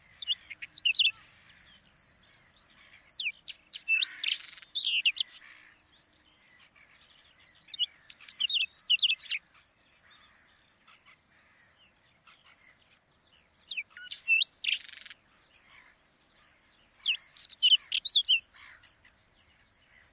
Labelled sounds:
Whinchat (Saxicola rubetra)